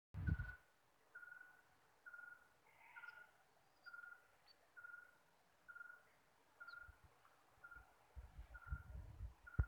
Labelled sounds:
Red-fronted Tinkerbird (Pogoniulus pusillus)
- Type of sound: song
- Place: kwakilusu, oloitoktok, Kenya
- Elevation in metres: 1400
- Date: 2017-06-12 12:40
- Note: Habitat:riverine woodland